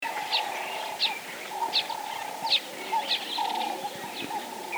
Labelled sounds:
Red-headed Finch (Amadina erythrocephala)
- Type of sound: flight call
- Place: Bloemfontein, Motheo, Free State, South Africa
- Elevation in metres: 1500
- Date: 2017-07-15 06:30
- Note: A short, rather noisy clip with the typical flight calls of this common South African finch